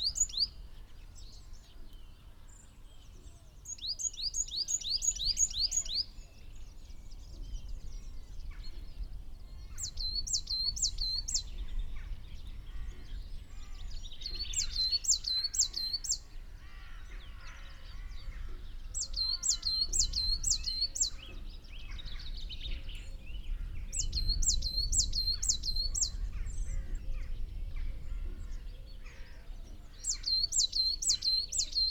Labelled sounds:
Coal Tit (Periparus ater)
- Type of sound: call